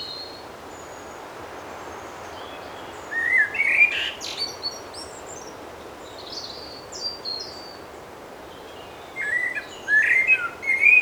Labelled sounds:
Common Blackbird (Turdus merula)
- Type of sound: song